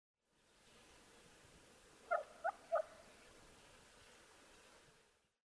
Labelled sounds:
Wild Turkey (Meleagris gallopavo)
- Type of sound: call
- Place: Rustler Park/Barfoot Park Junction, Chiricahua Mtns, Arizona, United States
- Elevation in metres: 2600
- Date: 2013-04-21 09:44
- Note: in pine forest